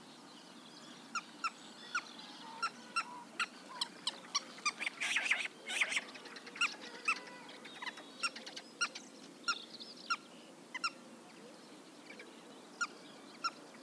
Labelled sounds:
Black-tailed Godwit (Limosa limosa)
- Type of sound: call
- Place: Etang du Curnic, Guissény, France
- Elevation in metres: 0
- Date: 2023-05-07 11:00
- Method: in the hand